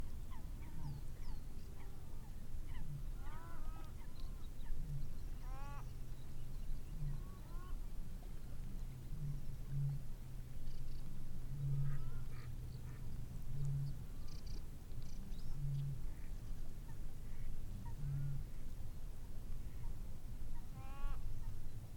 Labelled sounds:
Eurasian Bittern (Botaurus stellaris)
- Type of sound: song
- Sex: male
- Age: adult
- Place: Arrondissement de Saint-Nazaire (near Saint-Joachim), Loire-Atlantique, Pays de la Loire, France
- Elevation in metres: 0
- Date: 2023-04-16 20:28